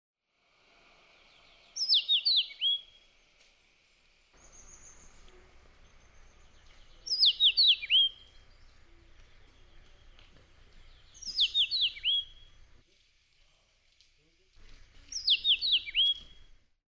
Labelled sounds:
Madagascar Wagtail (Motacilla flaviventris)
- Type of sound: song
- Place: Andasibe-Mantadia National Park, Toamasina, Madagascar
- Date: 2012-10-26 05:30